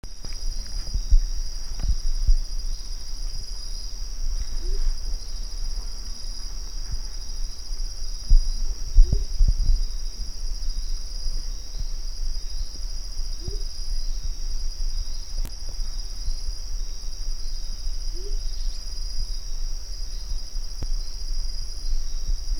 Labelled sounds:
Whooping Motmot (Momotus subrufescens)
- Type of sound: call
- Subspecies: argenticinctus
- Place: Quebrada Negrahuasi, Zona Reservada Laquipampa, Ferrenafe, Lambayeque, Peru
- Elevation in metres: 590
- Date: 2006-02-13 6:11